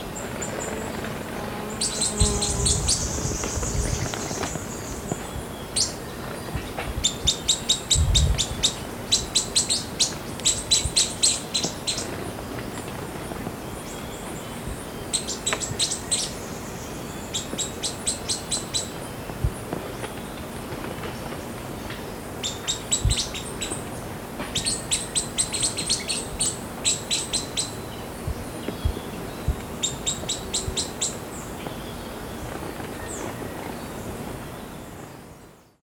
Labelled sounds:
Flavescent Flycatcher (Myiophobus flavicans)